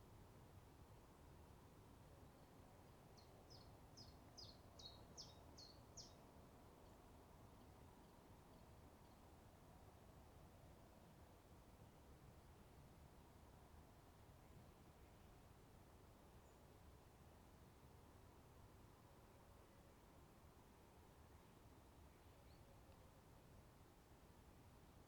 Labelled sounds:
Common Chiffchaff (Phylloscopus collybita)